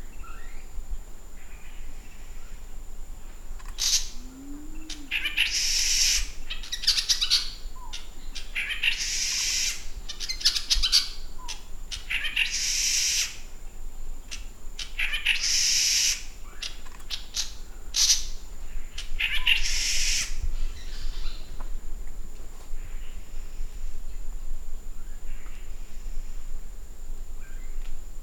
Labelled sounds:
Rarotonga Monarch (Pomarea dimidiata)